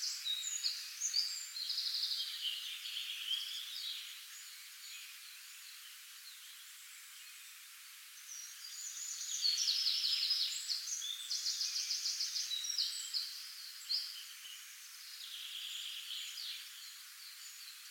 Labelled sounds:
Eurasian Wren (Troglodytes troglodytes)
- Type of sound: song